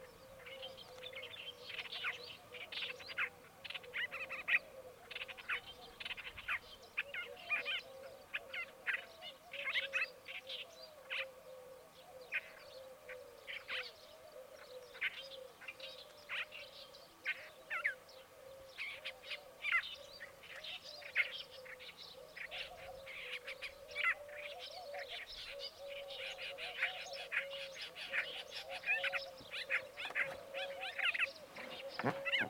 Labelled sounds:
Basra Reed Warbler (Acrocephalus griseldis)
- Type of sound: song